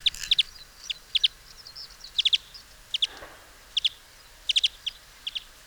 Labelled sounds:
European Greenfinch (Chloris chloris)
- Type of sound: flight call
- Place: Emek HaMayanot, Yizrael, North District, Israel
- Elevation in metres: 260
- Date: 2019-04-07 09:30